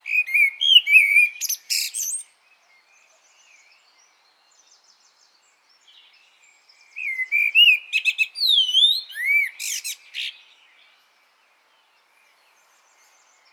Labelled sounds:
Common Blackbird (Turdus merula)
- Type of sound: song
- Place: Tarifa, Spain
- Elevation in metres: 30
- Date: 2015-03-31 07:00